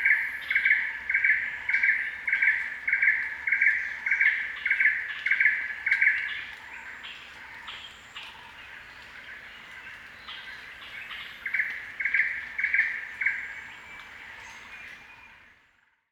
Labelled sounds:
Blue-eared Barbet (Psilopogon duvaucelii)
- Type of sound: song